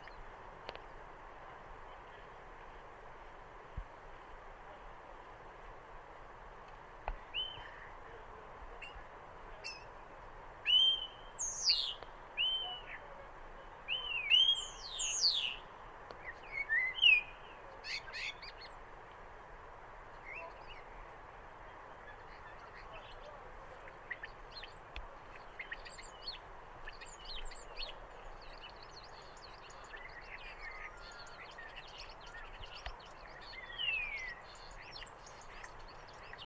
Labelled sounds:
Common Starling (Sturnus vulgaris)